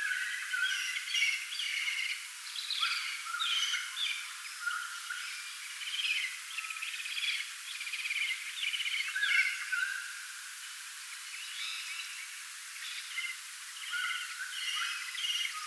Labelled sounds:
Square-tailed Kite (Lophoictinia isura)
- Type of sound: call